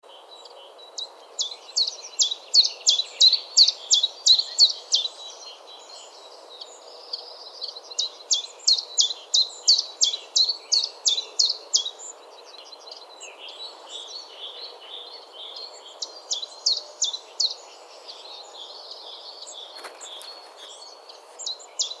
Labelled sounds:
Common Chiffchaff (Phylloscopus collybita)
- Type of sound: song
- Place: h Germany Augsburg, Siebentischwald, between Schiessplatzheide and Alte Schiessheide, Germany
- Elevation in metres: 490
- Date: 2012-05-04 08:00